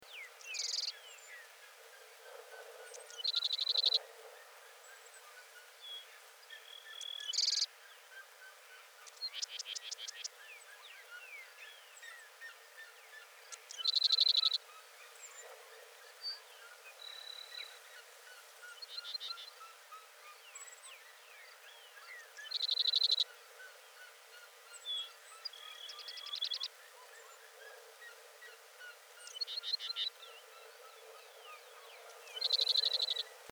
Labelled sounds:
Grass Wren (Cistothorus platensis)
- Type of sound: song
- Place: Serra de Carrancas, Carrancas, Minas Gerais, Brazil
- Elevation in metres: 1300
- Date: 2013-10-24 07:08